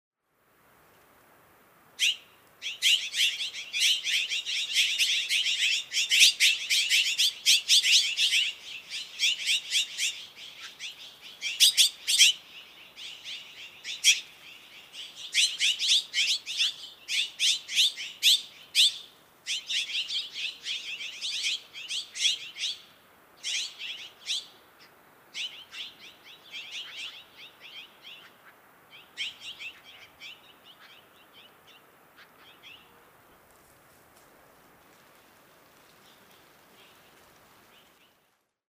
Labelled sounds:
Mexican Jay (Aphelocoma wollweberi)
- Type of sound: call, flight call
- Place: Upper Cave Creek, Chiricahua Mountains, Cochise County, Arizona, United States
- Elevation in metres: 1700
- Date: 2015-03-31 10:14
- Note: over 1/2 dozen